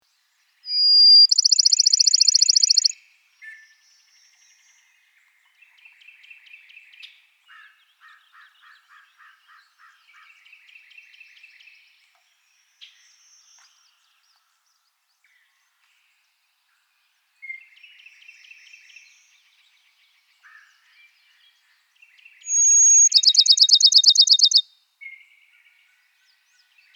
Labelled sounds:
Bachman's Sparrow (Peucaea aestivalis)
- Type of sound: song
- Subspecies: illinoensis
- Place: Buffalo Creek, Ouachita NF, Scott Co., Arkansas, United States
- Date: 2009-04-28 09:40